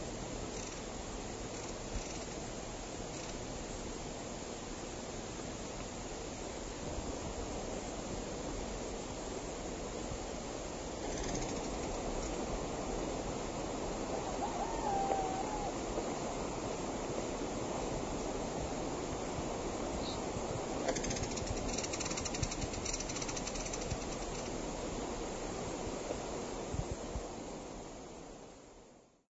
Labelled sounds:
Amethyst-throated Mountaingem (Lampornis amethystinus)
- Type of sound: flight call